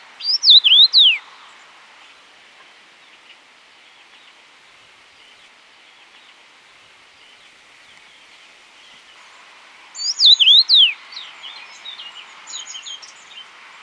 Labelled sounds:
Common Rosefinch (Carpodacus erythrinus)
- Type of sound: song
- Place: De Fonteintjes (East), Blankenberge, West-Vlaanderen, Belgium
- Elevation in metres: 10
- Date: 2023-06-08